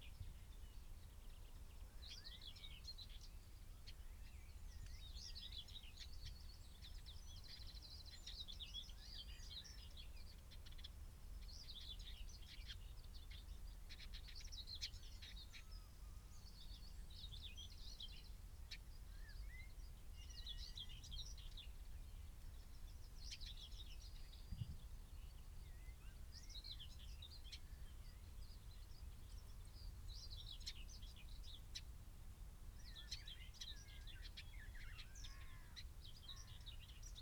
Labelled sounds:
Common Whitethroat (Curruca communis)
- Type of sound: song